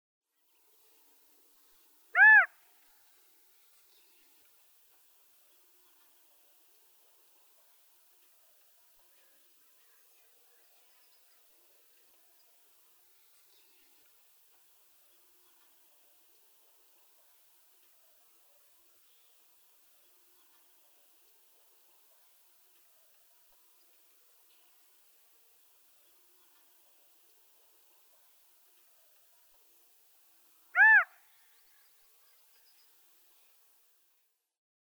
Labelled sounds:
California Quail (Callipepla californica)
- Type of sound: call
- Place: East Grade Road, Palomar Mountain, San Diego County, California, United States
- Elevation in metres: 1400
- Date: 2013-04-06 11:40
- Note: two calls with long interval, bird in chaparral habitat